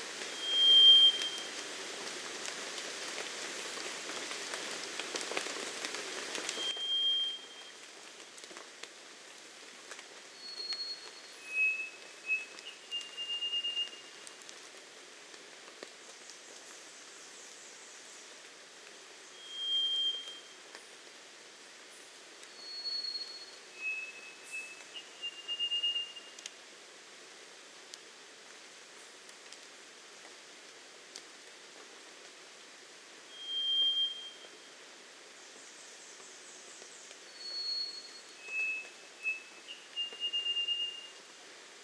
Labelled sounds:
Rufous-throated Solitaire (Myadestes genibarbis)
- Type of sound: song